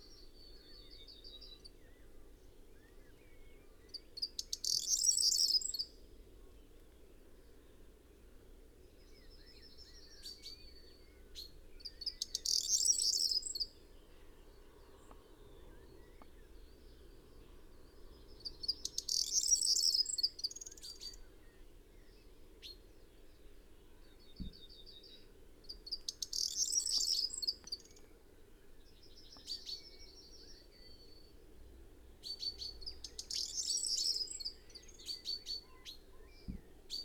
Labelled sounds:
Corn Bunting (Emberiza calandra)
- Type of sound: song